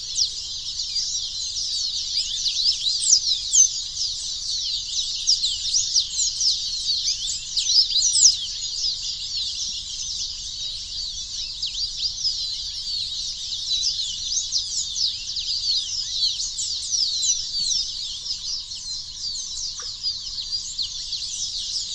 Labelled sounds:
Ruddy-breasted Seedeater (Sporophila minuta)
- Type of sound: call